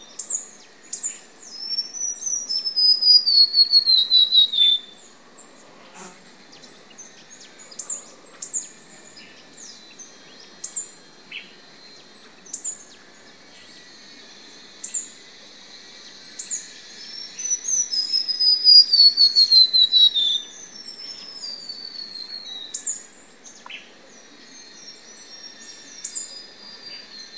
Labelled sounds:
White-rimmed Warbler (Myiothlypis leucoblephara)
- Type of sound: call, song
- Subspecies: leucoblephara
- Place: Coxilha Rica, Lages, Santa Catarina, Brazil
- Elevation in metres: 1000
- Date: 2019-01-30 09:00